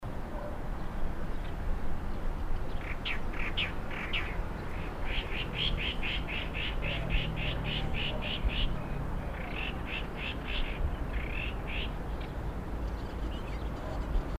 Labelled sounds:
Ayeyarwady Bulbul (Pycnonotus blanfordi)
- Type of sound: call
- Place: Mae Sot, Amphoe Mae Sot, Chang Wat Tak, Thailand
- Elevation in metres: 200
- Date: 2018-11-07 18:00
- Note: Pre-roost. Waste ground/parking with Samanea saman and Muntingia calabura trees; near water; downtown. Recent colonist (or recently discovered) within the Thailand country boundary